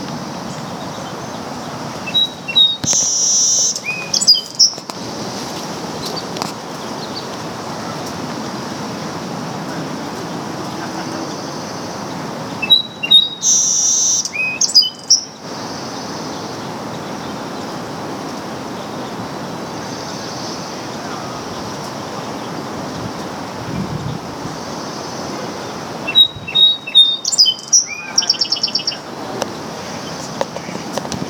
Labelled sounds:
Song Sparrow (Melospiza melodia)
- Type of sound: song
- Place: Golden Gate Park, United States
- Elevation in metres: 40
- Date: 2017-05-06 13:00